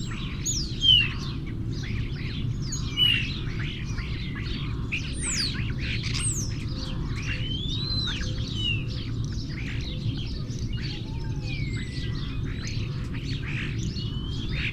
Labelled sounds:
Common Starling (Sturnus vulgaris)